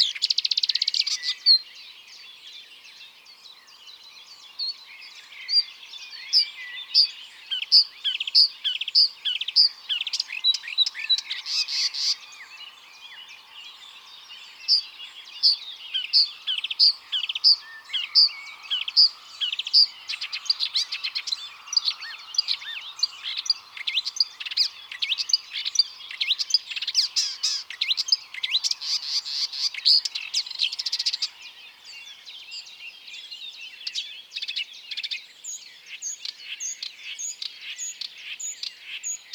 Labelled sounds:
Marsh Warbler (Acrocephalus palustris)